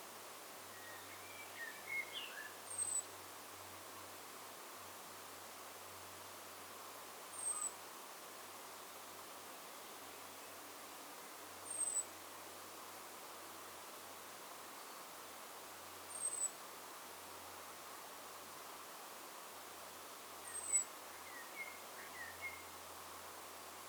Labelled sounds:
European Robin (Erithacus rubecula)
- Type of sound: call